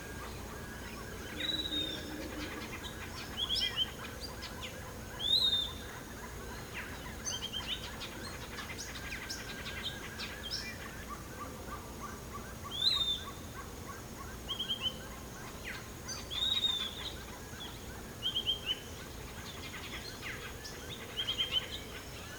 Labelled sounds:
Piratic Flycatcher (Legatus leucophaius)
- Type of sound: song